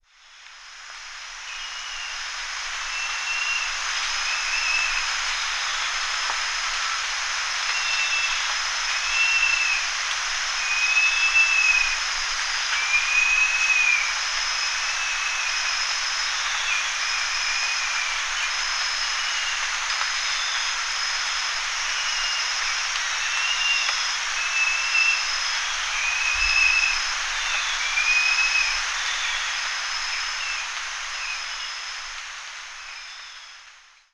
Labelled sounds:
Crested Partridge (Rollulus rouloul)
- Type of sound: song
- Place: Danum Valley, Sabah, Borneo, Malaysia
- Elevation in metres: 300